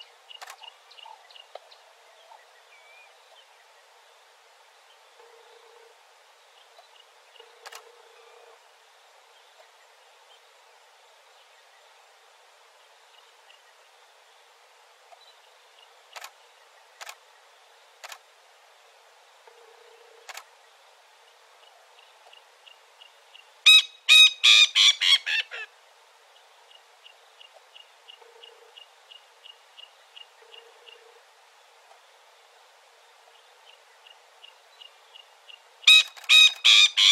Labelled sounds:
Coqui Francolin (Campocolinus coqui)
- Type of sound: song